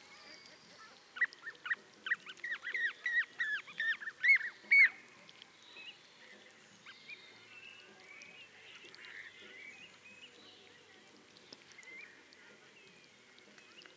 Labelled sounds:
Common Ringed Plover (Charadrius hiaticula)